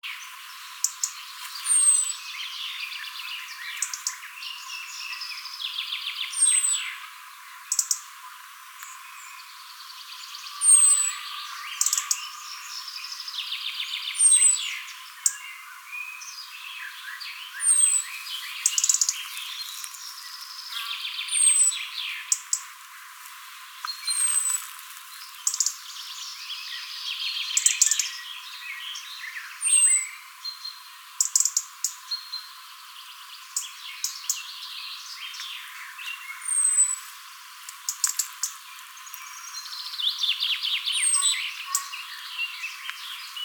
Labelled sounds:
European Robin (Erithacus rubecula)
- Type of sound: alarm call
- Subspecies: tataricus
- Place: Cheboksary, gorod Cheboksary, Республика Чувашская - Чувашия, Russian Federation
- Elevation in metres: 190
- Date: 2014-06-08 10:00